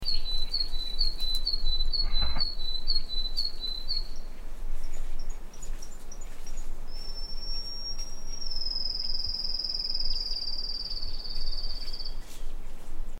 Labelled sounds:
Hume's Bush Warbler (Horornis brunnescens)
- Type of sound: song
- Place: Mandala Pass, Arunachal Pradesh, India
- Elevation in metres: 2900
- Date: 2011-04-15 12:30
- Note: This is most often now considered to be Hume's Bush Warbler C. brunnescens